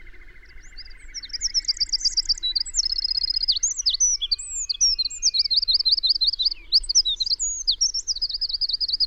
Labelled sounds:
Eurasian Wren (Troglodytes troglodytes)
- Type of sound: song
- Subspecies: islandicus
- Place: Westfjords Region, Iceland
- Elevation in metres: 70
- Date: 2017-07-01 07:30